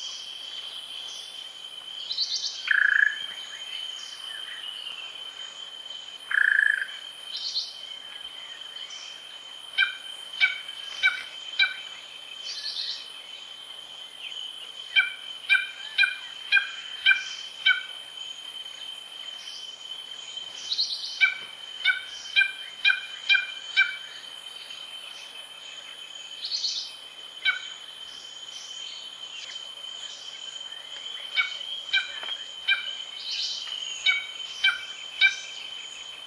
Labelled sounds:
Greater Racket-tailed Drongo (Dicrurus paradiseus)
- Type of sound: song